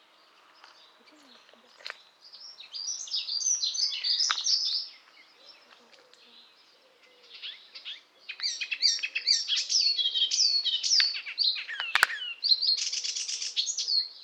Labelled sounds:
Icterine Warbler (Hippolais icterina)
- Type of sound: song